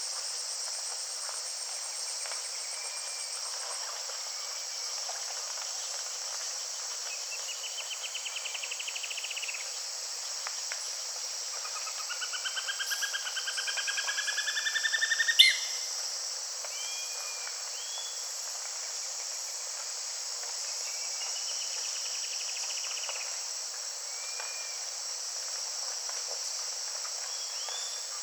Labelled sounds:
Greyish Mourner (Rhytipterna simplex)